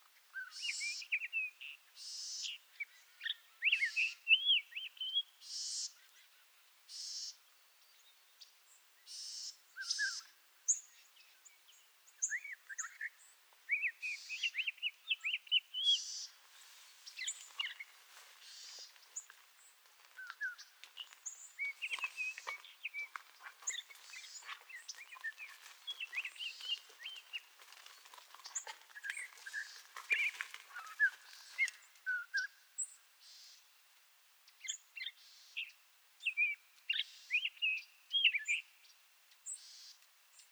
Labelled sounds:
Crissal Thrasher (Toxostoma crissale)
- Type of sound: song